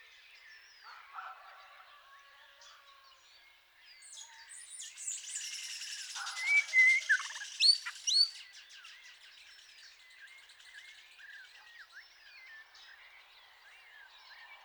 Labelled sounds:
Blue Mockingbird (Melanotis caerulescens)
- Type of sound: song